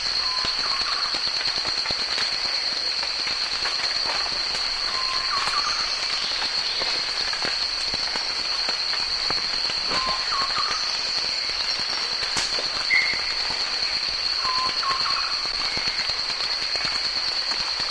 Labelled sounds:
Green Broadbill (Calyptomena viridis)
- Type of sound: song
- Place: Taman Negara, Sungai Relau, Merapoh, Pahang, Malaysia
- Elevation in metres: 180
- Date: 2013-09-08 10:30
- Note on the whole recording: Copious amounts of water droplets from the night before spoil this a bit